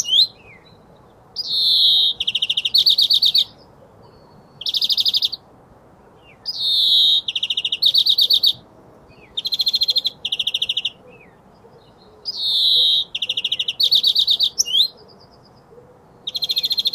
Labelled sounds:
European Greenfinch (Chloris chloris)
- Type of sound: song